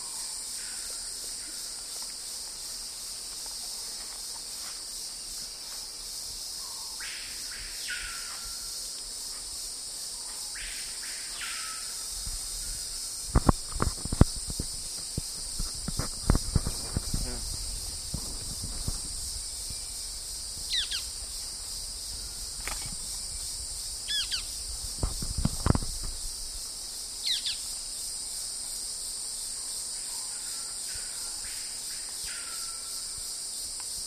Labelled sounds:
Amazonian Streaked Antwren (Myrmotherula multostriata)